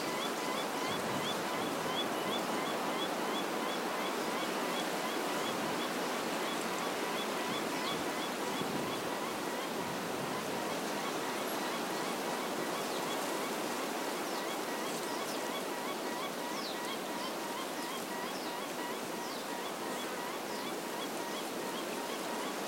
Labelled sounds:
Red-chested Flufftail (Sarothrura rufa)
- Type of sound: call
- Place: Klerksdorp, Southern DC, North West, South Africa
- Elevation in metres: 1500
- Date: 2018-10-02 10:30
- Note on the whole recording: Birds calling from reeds in slow-moving river